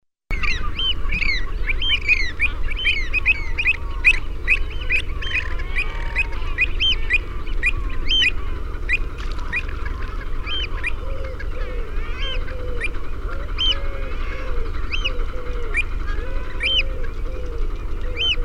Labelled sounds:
Pied Avocet (Recurvirostra avosetta)
- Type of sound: alarm call, call
- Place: Suffolk Coastal District (near Gedgrave), Suffolk, England, United Kingdom
- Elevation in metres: 0
- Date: 2009-06-14 05:55